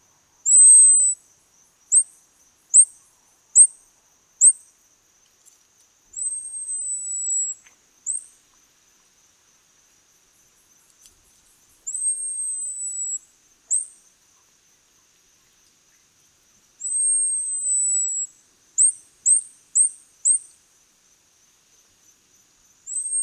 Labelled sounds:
Spotted Quail-thrush (Cinclosoma punctatum)
- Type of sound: call